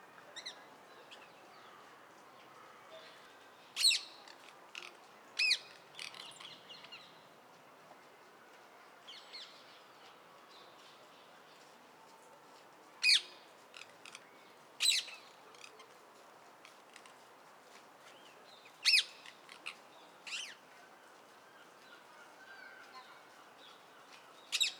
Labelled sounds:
Rose-ringed Parakeet (Psittacula krameri)
- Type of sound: call
- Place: Jardin des Plantes, Paris, Paris, Île-de-France, France
- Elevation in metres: 40
- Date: 2019-12-14 17:00
- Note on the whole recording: One, then two birds foraging in plane trees in a public park. Background noises: passers-by, children playing Distance: <5m Equipment: Tascam DR-100mkIII + Sennheiser ME66/K6 + Rycote Super Softie Edits: -6dB high-pass filter at 1000Hz